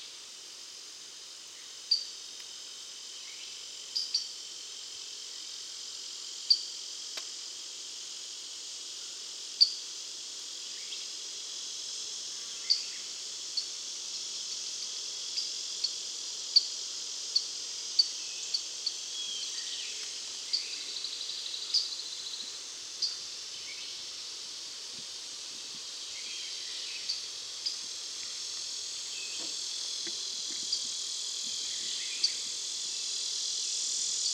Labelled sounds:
Blue Grosbeak (Passerina caerulea)
- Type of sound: call